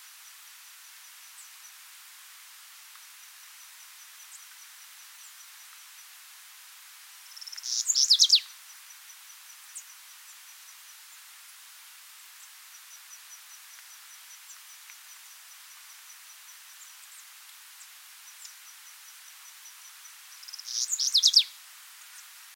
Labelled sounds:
Cinnamon-breasted Bunting (Emberiza tahapisi)
- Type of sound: song